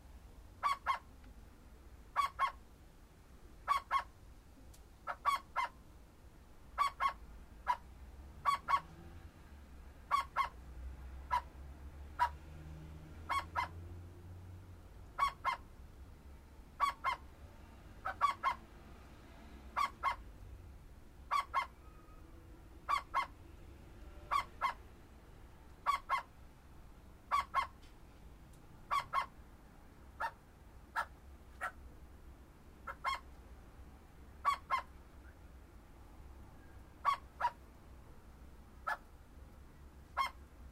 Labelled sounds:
Oriental Cuckoo (Cuculus optatus)